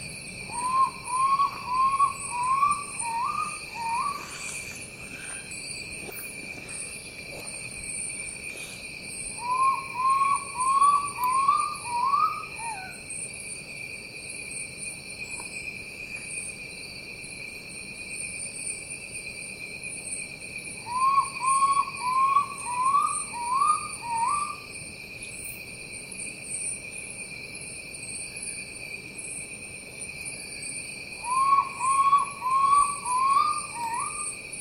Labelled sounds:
Oriental Bay Owl (Phodilus badius)
- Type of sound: call
- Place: Soraipung, Dehing Patkai Wildlife Sanctuary, Assam, India
- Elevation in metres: 150
- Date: 2015-12-31 06:30